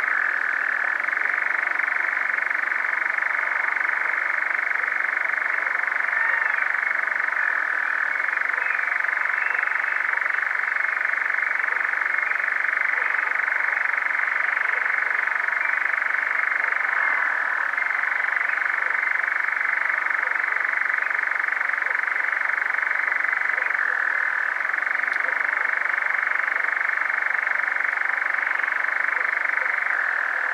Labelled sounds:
European Nightjar (Caprimulgus europaeus)
- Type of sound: song